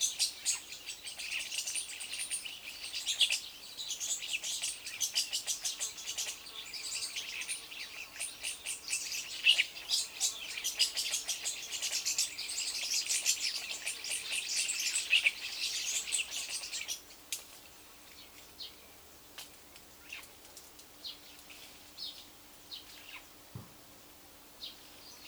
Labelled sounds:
Rosy Starling (Pastor roseus)